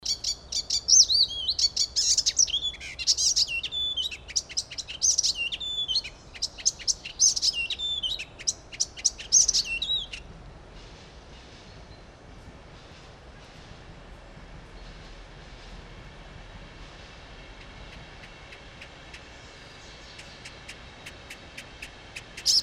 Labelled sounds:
Icterine Warbler (Hippolais icterina)
- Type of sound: song
- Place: Helsinki, Helsinki, Uusimaa, Finland
- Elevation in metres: 10
- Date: 2014-07-02 08:30